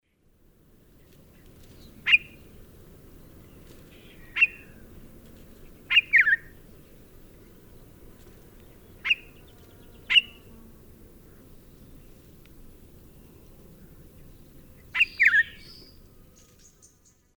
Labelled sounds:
White-edged Oriole (Icterus graceannae)
- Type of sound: subsong
- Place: Guayas: "Ecuasal", near Salinas, Santa Elena Peninsula, Ecuador
- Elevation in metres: 10